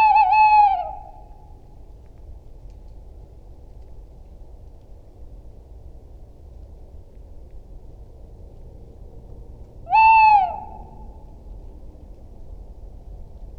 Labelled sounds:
Tawny Owl (Strix aluco)
- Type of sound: song